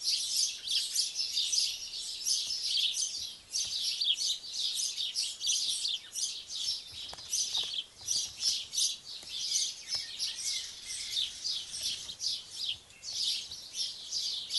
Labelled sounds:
House Sparrow (Passer domesticus)